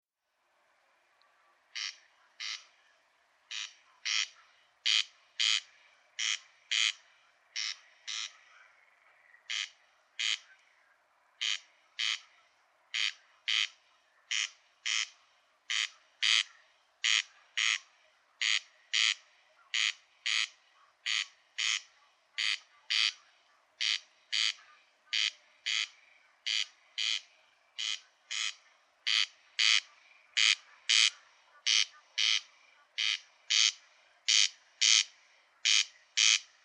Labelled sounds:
Corn Crake (Crex crex)
- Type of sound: song
- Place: Chaam, Noord-Brabant, Netherlands
- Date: 2007-06-02 22:55